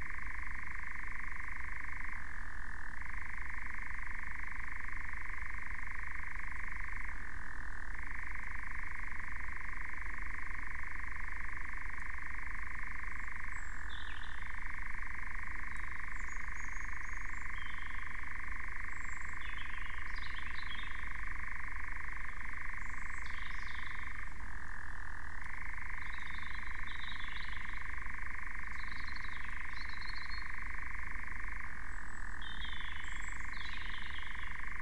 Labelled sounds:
European Nightjar (Caprimulgus europaeus)